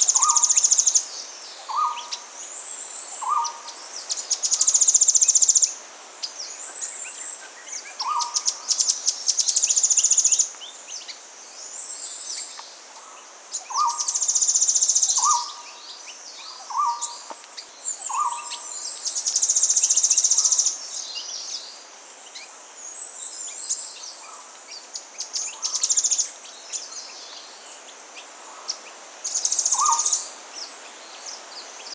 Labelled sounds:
Yellow-billed Nuthatch (Sitta solangiae)
- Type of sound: song